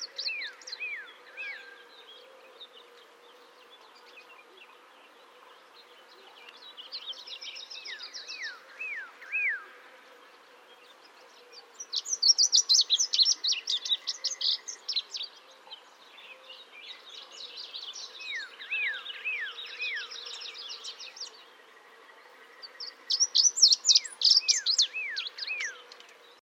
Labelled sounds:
Lazuli Bunting (Passerina amoena)
- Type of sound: song